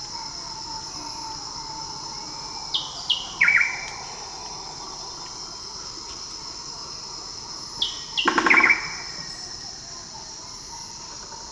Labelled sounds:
Buff-breasted Wren (Cantorchilus leucotis)
- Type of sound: song